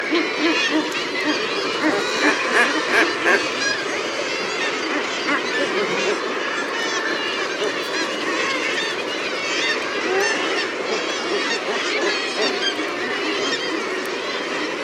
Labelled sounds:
Common Murre (Uria aalge)
- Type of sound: call, song
- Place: Hornøya, Vardø, Finnmark, Norway
- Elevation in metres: 20
- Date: 2012-06-25 04:00